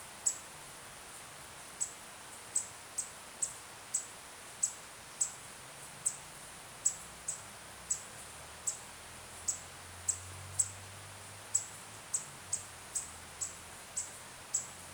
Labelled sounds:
Blackburnian Warbler (Setophaga fusca)
- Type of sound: song